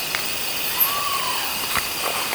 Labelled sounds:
Mottled Owl (Strix virgata)
- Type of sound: call
- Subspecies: virgata
- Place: Mindo, Pichincha, Ecuador
- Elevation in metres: 1200
- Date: 2012-03-17 17:36
- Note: single call heard at dusk in the vicinity of Mindo town